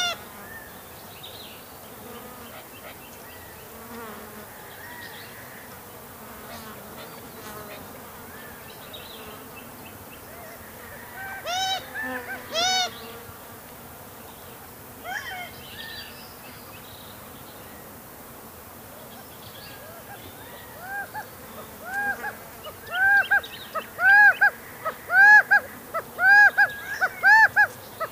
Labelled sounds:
Gambel's Quail (Callipepla gambelii)